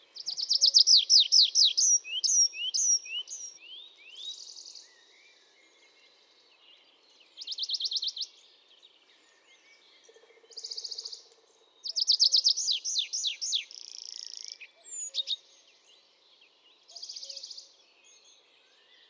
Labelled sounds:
Tree Pipit (Anthus trivialis)
- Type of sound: song
- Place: Fontainebleau, Seine-et-Marne, Île-de-France, France
- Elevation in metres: 130
- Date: 2020-05-18 06:00